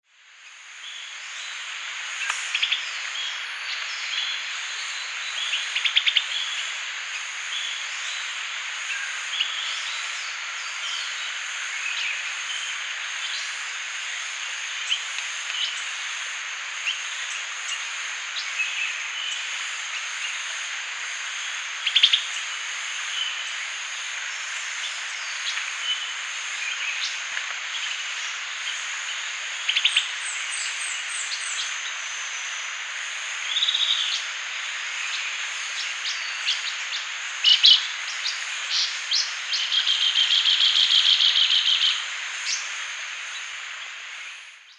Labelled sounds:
Grey-bellied Bulbul (Ixodia cyaniventris)
- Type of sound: song
- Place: Hala Bala, Thailand
- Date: 2003-07-26